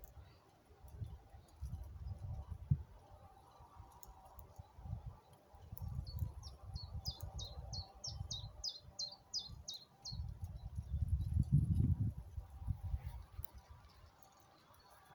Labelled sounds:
Common Chiffchaff (Phylloscopus collybita)
- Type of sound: song